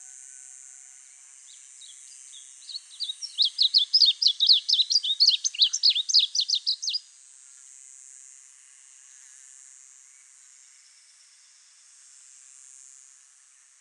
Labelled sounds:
Varied Bunting (Passerina versicolor)